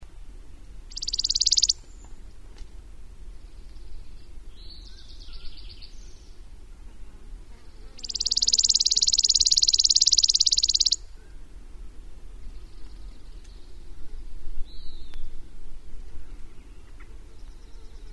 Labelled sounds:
Chipping Sparrow (Spizella passerina)
- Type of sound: song
- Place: Antelope Valley, Sierra County, California, United States
- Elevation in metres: 1500
- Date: 2000-06-13 08:31
- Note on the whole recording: single bird in conifer